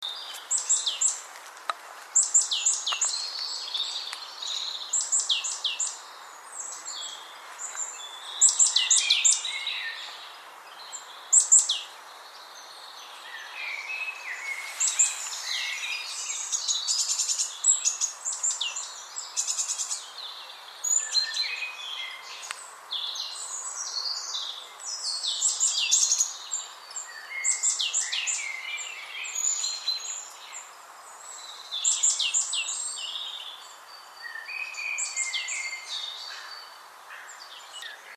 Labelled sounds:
Great Tit (Parus major)
- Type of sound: alarm call
- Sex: female, male
- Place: Königstuhl Heidelberg, Germany
- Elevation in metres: 350
- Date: 2018-05-12 17:30
- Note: agressive